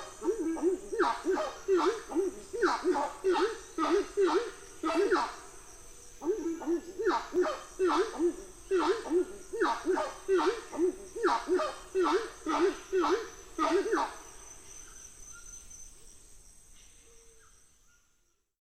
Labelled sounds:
Horned Screamer (Anhima cornuta)
- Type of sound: song